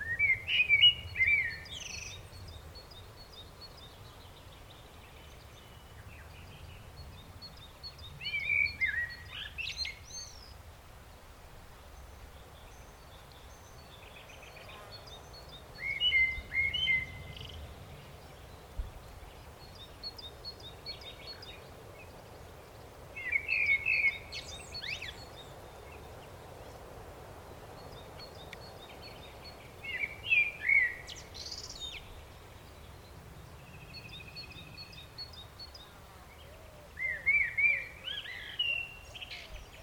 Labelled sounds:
Common Blackbird (Turdus merula)